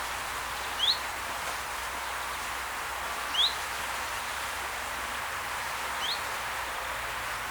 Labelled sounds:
Common Chiffchaff (Phylloscopus collybita)
- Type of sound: call
- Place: Gemeinde Schlins (near Schlins), Feldkirch, Vorarlberg, Austria
- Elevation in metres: 480
- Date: 2021-09-05 09:00
- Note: ZOOM H4n Pro, creek with trees and shrubs in open field, bird seen very well